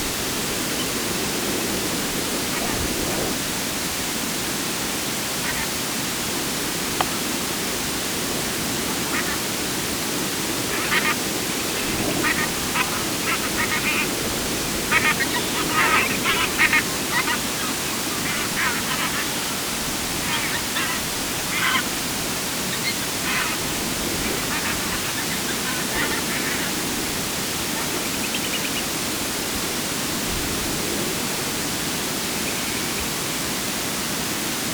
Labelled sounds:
Pink-footed Goose (Anser brachyrhynchus)
- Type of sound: flight call
- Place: Eastern Region, Iceland
- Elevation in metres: 440
- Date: 2018-08-02 09:00